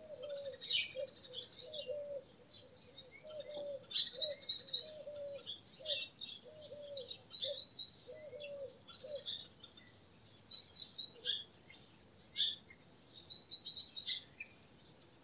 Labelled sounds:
House Sparrow (Passer domesticus)
- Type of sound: call